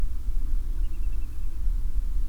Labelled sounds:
Eurasian Whimbrel (Numenius phaeopus)
- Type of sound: nocturnal flight call
- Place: Great Britain, Dorset, England, United Kingdom
- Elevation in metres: 60
- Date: 2021-04-20 04:32